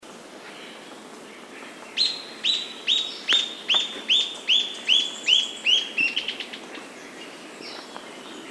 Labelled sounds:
Olivaceous Woodcreeper (Sittasomus griseicapillus)
- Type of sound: song
- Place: Reserva Biológica A. Ruschi, ES, Brazil
- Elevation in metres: 850
- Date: 1998-10-27 09:00